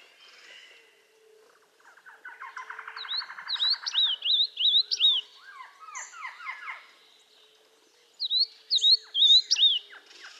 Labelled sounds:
Red-breasted Chat (Granatellus venustus)
- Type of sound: song